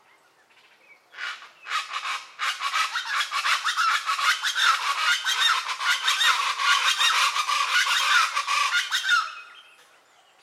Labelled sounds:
Plain Chachalaca (Ortalis vetula)
- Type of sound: song